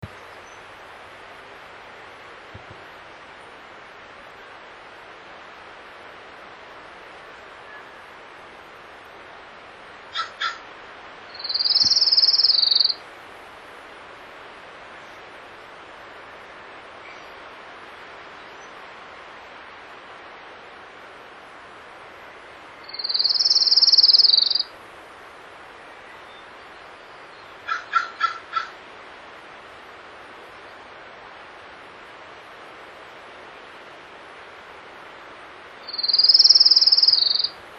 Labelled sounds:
Orange-crowned Warbler (Leiothlypis celata)
- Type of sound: song
- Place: Cape Meares State Scenic Viewpoint (near Tillamook), Tillamook County, Oregon, United States
- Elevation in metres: 100
- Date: 2018-06-23 15:15